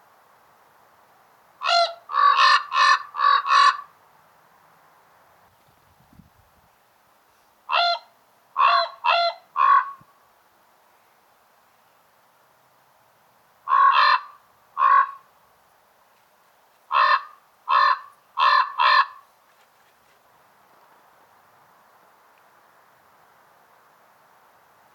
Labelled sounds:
Northern Raven (Corvus corax)
- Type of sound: call